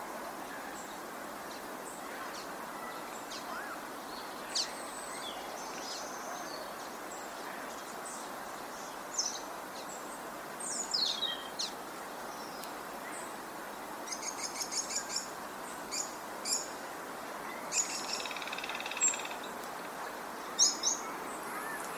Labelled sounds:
Common Waxbill (Estrilda astrild)
- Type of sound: call
- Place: Estuário do Âncora, Caminha, Viana do Castelo, Portugal
- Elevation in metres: 0
- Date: 2023-10-01 11:11